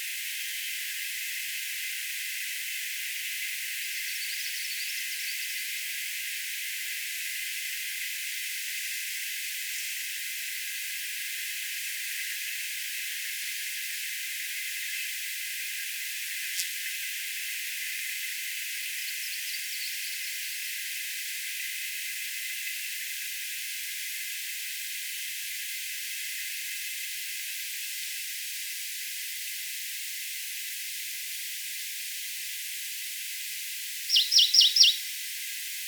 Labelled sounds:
Dusky Warbler (Phylloscopus fuscatus)
- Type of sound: song